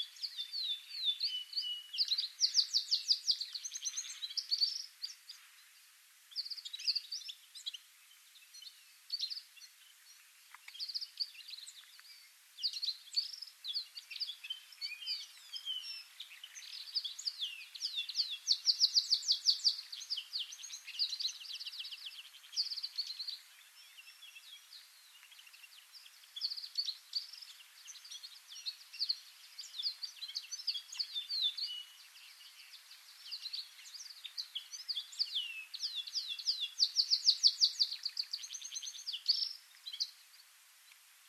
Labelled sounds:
Atlantic Canary (Serinus canaria)
- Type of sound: song